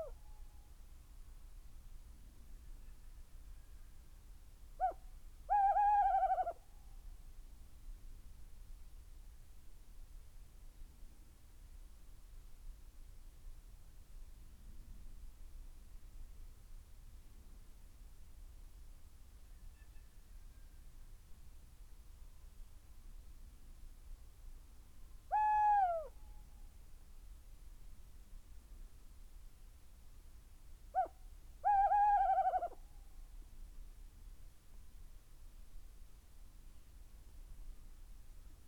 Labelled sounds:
Tawny Owl (Strix aluco)
- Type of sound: call